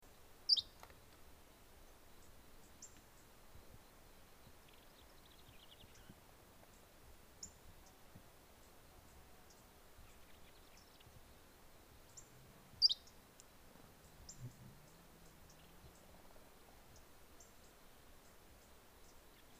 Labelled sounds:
American Dusky Flycatcher (Empidonax oberholseri)
- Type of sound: song
- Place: Round Valley, Chiricahua Mountains, Cochise Co., Arizona, United States
- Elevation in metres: 1300
- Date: 2008-09-04
- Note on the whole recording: probably wintering bird, one of a series of recordings of it; giving the sil-lik song phrase; probably establishing a winter territory